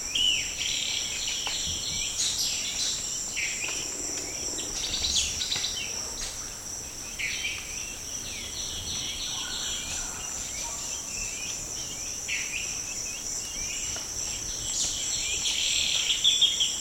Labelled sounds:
Spot-backed Antbird (Hylophylax naevius)